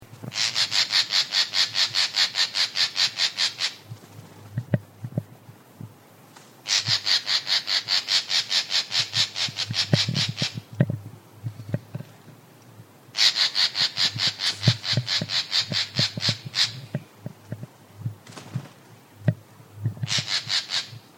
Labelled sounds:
Inca Jay (Cyanocorax yncas)
- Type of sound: call
- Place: Old rd Cochabamba - V. Tunari, Camp 3; Carrasco NP, Cochabamba 1500 -, Bolivia
- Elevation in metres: 2000
- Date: 1996-08-22 8:19